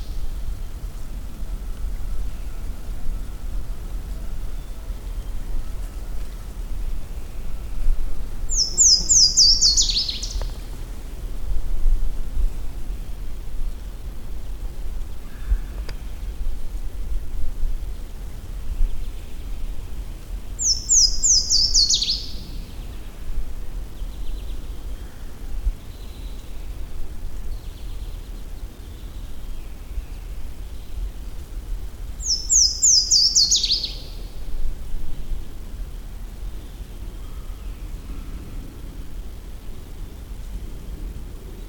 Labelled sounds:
Louisiana Waterthrush (Parkesia motacilla)
- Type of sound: song